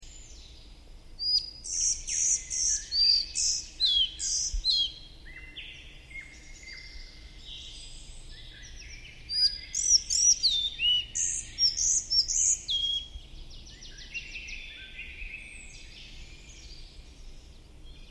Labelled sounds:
Collared Flycatcher (Ficedula albicollis)
- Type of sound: song
- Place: Czarna Białostocka (near Gmina Czarna Białostocka), białostocki, Podlaskie Voivodeship, Poland
- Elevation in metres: 140
- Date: 2013-05-05 07:00